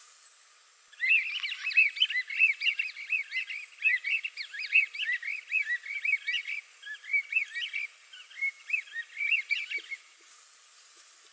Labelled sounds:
Chapada Flycatcher (Guyramemua affine)
- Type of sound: song
- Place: Pompéu, Minas Gerais, Brazil
- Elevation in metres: 700
- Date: 2022-05-06 07:00